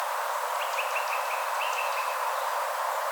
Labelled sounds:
Eurasian Nuthatch (Sitta europaea)
- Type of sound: call
- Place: Baikal Ringing Station, Tankhoy, Irkutsk, Russian Federation
- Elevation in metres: 440
- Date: 2018-05-19 17:48